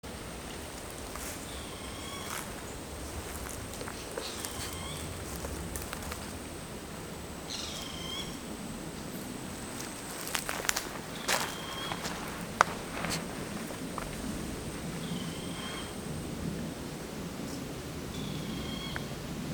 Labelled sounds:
Boat-billed Flycatcher (Megarynchus pitangua)
- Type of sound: call
- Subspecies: mexicanus
- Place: Playa Hermosa, Guanacaste Province, Costa Rica
- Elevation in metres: 30
- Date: 2017-01-22 12:00